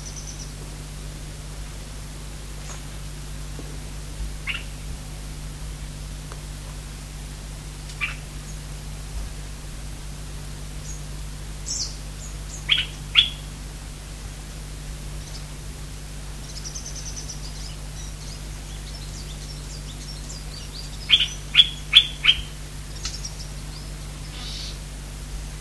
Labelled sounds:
Yellow-throated Bulbul (Pycnonotus xantholaemus)
- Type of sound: call